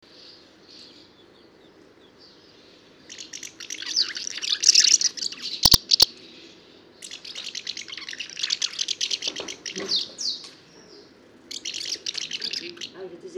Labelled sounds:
Common House Martin (Delichon urbicum)
- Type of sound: alarm call, song
- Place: Fourques, Pyrénées-Orientales, Languedoc-Roussillon, France
- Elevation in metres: 140
- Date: 2006-04-29 10:30